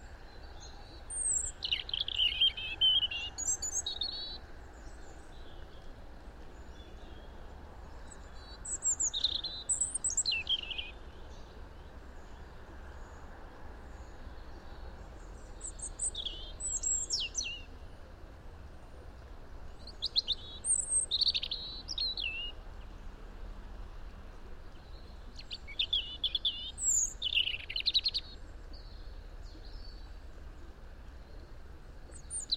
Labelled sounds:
European Robin (Erithacus rubecula)
- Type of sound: song